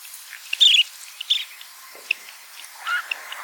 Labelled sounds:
Curlew Sandpiper (Calidris ferruginea)
- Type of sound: flight call
- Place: Hyères, Var, Provence-Alpes-Côte d'Azur, France
- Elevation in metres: 0
- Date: 2017-04-26 21:00